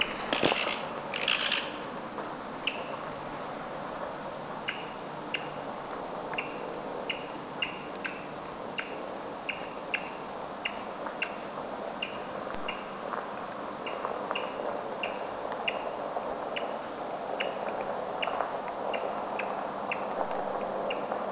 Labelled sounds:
Black-backed Woodpecker (Picoides arcticus)
- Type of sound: call
- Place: Sax-Zim Bog, St. Louis Co., Minnesota, United States
- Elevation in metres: 400
- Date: 2017-12-10 16:30
- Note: Woodpecker calling from inside a roadside bog. Low frequency filter below 100 Hz applied to lessen wind interference